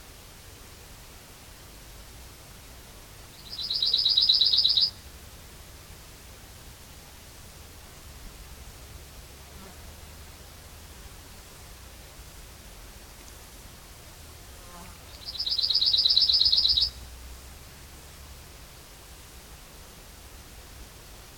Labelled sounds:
Cirl Bunting (Emberiza cirlus)
- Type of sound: song